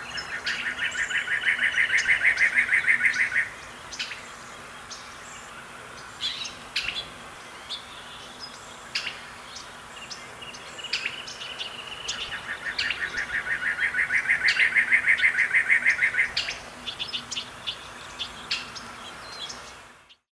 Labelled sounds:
Cactus Wren (Campylorhynchus brunneicapillus)
- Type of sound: song